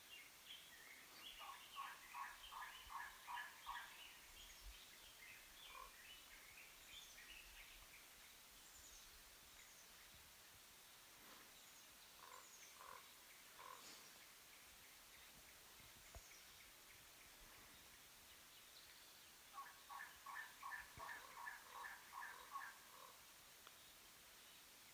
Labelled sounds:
Elegant Trogon (Trogon elegans)
- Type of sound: call
- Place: San Simon, Cochise County, Arizona, United States
- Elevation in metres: 1600
- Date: 2017-06-18 06:00